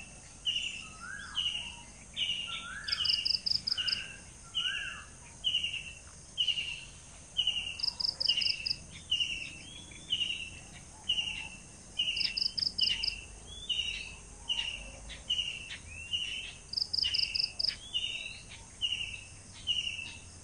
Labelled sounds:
White-throated Kingfisher (Halcyon smyrnensis)